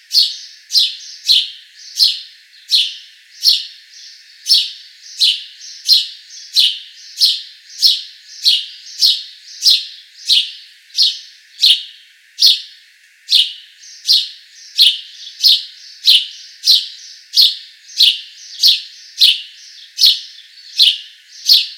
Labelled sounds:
House Sparrow (Passer domesticus)
- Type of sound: song